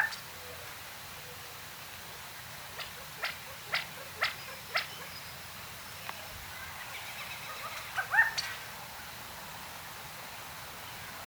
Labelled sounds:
California Quail (Callipepla californica)
- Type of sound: call